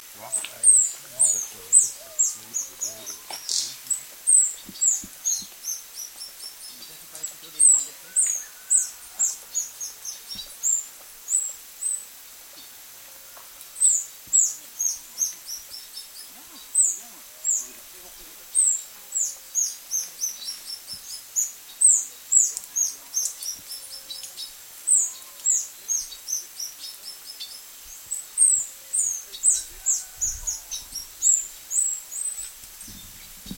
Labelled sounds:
Reddish Hermit (Phaethornis ruber)
- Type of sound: song
- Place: Roura, Cacao, French Guiana
- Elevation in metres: 160
- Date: 2018-10-20 10:30